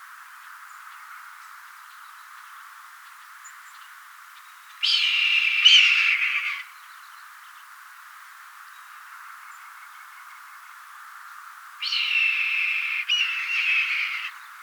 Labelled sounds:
Red-tailed Hawk (Buteo jamaicensis)
- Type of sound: call